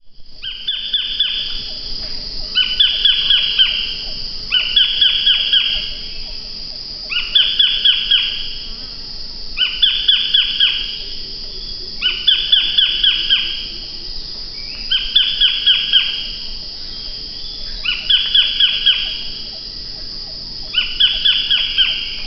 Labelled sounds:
Collared Kingfisher (Todiramphus chloris)
- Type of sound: call
- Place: Ranong Mangrove Biosphere Reserve, Thailand
- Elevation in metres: 10
- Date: 2014-05-02 07:30